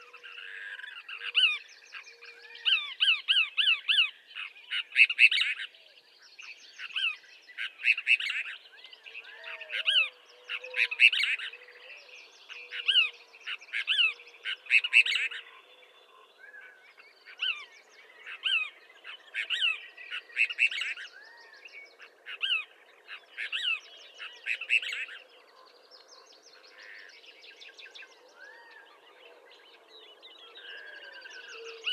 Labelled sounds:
Cassin's Kingbird (Tyrannus vociferans)
- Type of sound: dawn song